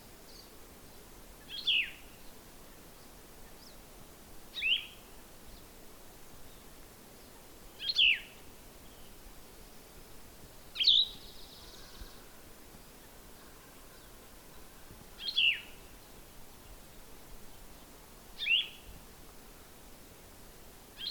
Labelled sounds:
Plumbeous Vireo (Vireo plumbeus)
- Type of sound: song